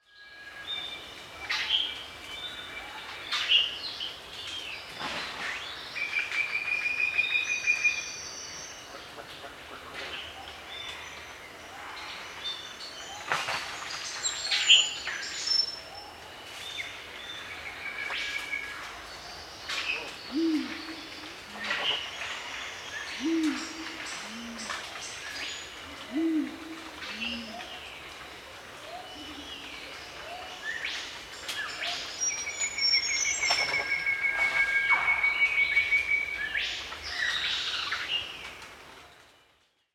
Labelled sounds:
Pied Monarch (Arses kaupi)
- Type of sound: call, song
- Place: Wooroonooran, Tablelands Regional, Queensland, Australia
- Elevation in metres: 750
- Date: 2018-08-26 08:30